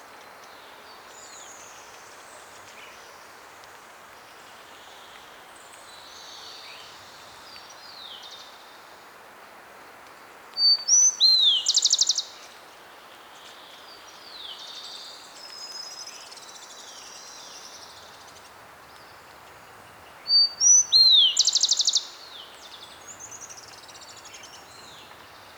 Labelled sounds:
Rufous-collared Sparrow (Zonotrichia capensis)
- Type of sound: song